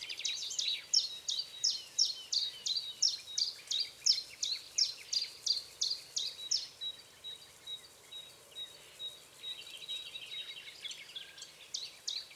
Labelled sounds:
Common Chiffchaff (Phylloscopus collybita)
- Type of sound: song